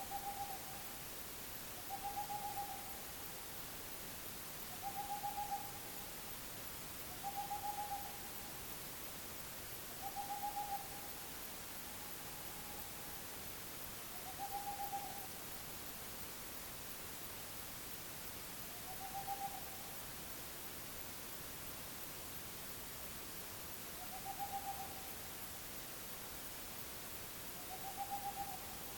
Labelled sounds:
Boreal Owl (Aegolius funereus)